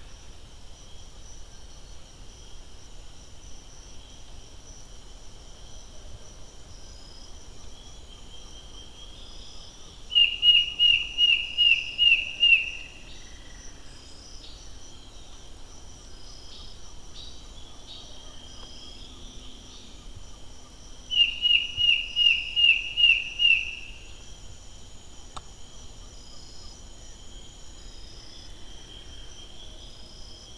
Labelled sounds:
Black-headed Antbird (Percnostola rufifrons)
- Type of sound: song